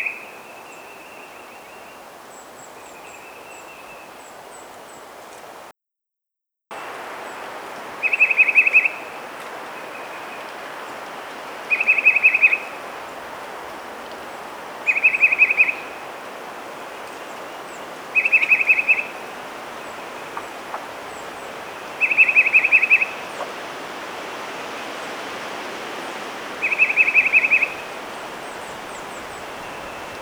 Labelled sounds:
Tufted Titmouse (Baeolophus bicolor)
- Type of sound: song